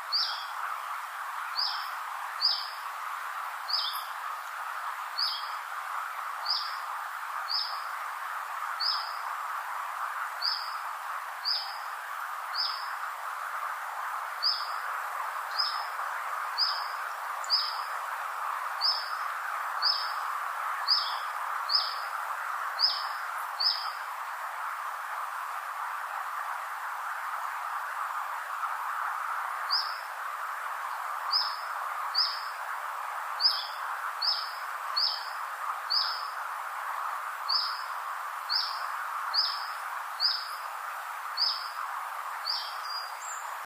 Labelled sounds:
Common Chiffchaff (Phylloscopus collybita)
- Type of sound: call